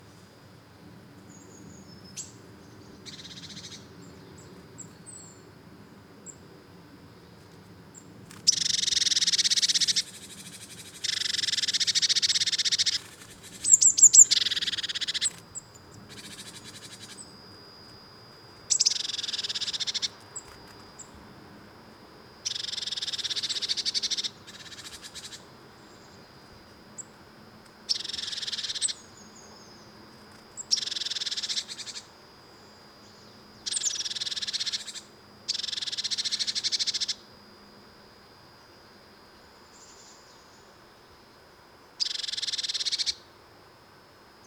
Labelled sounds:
Eurasian Blue Tit (Cyanistes caeruleus)
- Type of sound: call
- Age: adult
- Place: Jena, Thüringen, Germany
- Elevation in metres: 190
- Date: 2022-01-02 08:46
- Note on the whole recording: Bird landed in the bush above me, sang one song note and then rested there for four minutes without major movement and without calling. As soon as two other blue tits arrived (first call in the recording and the other fainter calls) the bird reacted very agitated moved around quickly (but only in a 30cm circumference around the original perch) and started calling similarly as the two arriving birds. Attentuation of lower frequencies against city noise